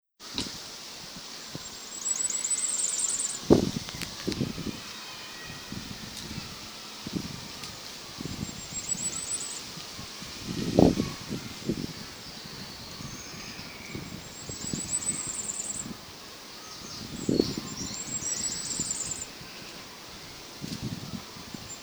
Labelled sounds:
Common Firecrest (Regulus ignicapilla)
- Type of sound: song
- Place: London Borough of Tower Hamlets (near London), Greater London, England, United Kingdom
- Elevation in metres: 20
- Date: 2015-03-03 14:00
- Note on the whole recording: recorded by Des McKenzie on samsung phone